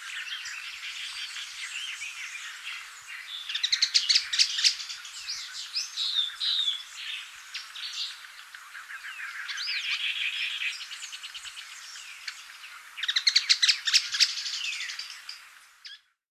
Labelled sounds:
Necklaced Spinetail (Synallaxis stictothorax)
- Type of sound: call